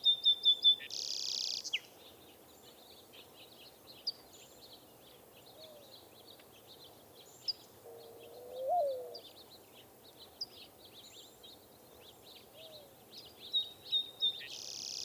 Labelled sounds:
Mourning Dove (Zenaida macroura)
- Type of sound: song